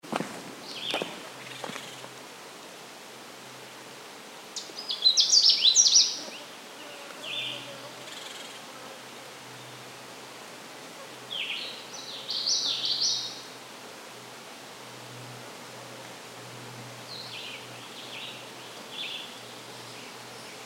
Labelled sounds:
Canada Warbler (Cardellina canadensis)
- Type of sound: song
- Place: Caroline (near Brooktondale), Tompkins County, New York, United States
- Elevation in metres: 460
- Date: 2019-06-07 10:30